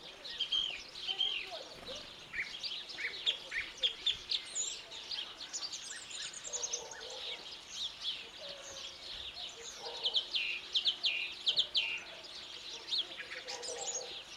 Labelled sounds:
Song Thrush (Turdus philomelos)
- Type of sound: song